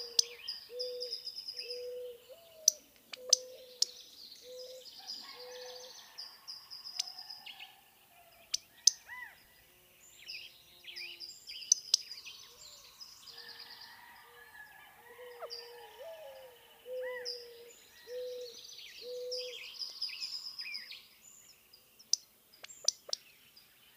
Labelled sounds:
California Quail (Callipepla californica)